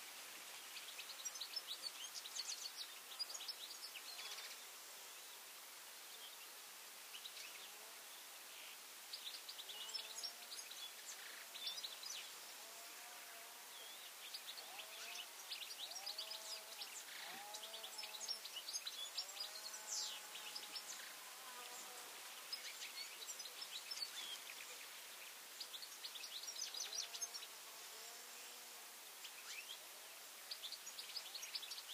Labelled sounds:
European Goldfinch (Carduelis carduelis)